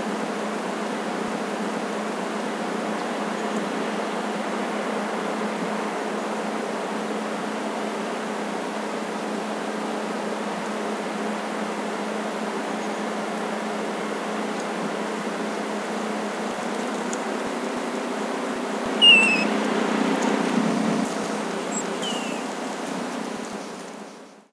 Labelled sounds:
Say's Phoebe (Sayornis saya)
- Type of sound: call